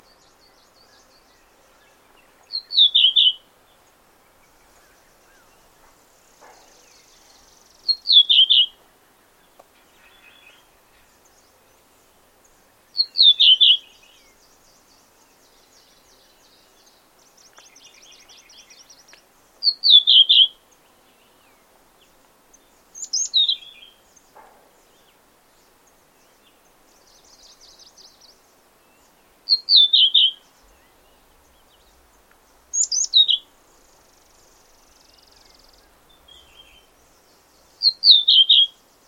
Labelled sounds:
Firethroat (Calliope pectardens)
- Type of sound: song
- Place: Balang Shan Pass, Sichuan, China
- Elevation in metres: 4500
- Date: 2015-06-06 09:30